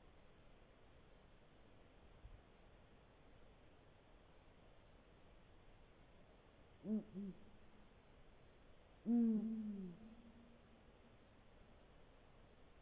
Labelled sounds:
Blakiston's Fish Owl (Bubo blakistoni)
- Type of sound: duet